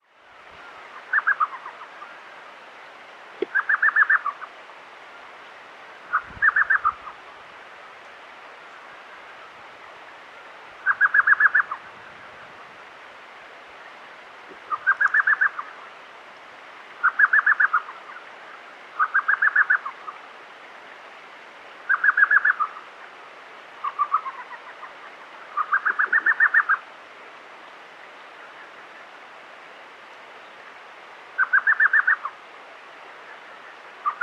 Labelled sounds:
Elf Owl (Micrathene whitneyi)
- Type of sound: song
- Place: Madera Canyon, Santa Cruz Co., Arizona, United States
- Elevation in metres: 1500
- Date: 2015-04-29 20:49
- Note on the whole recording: eBird checklist here